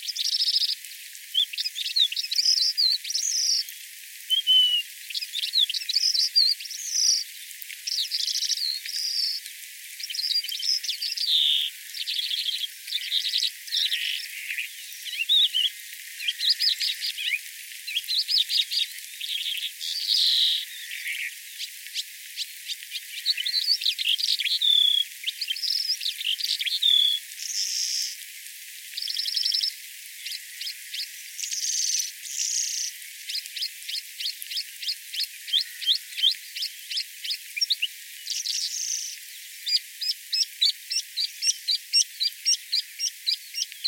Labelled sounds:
Calandra Lark (Melanocorypha calandra)
- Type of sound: song